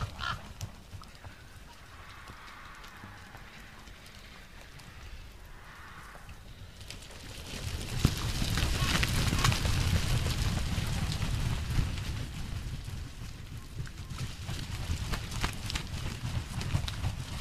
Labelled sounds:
Griffon Vulture (Gyps fulvus)
- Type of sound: call